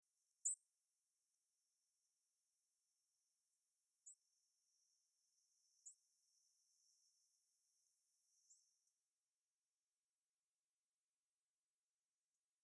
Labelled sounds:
Vesper Sparrow (Pooecetes gramineus)
- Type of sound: call, flight call
- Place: Brady, McCulloch County, Texas, United States
- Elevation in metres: 550
- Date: 2015-12-01 10:30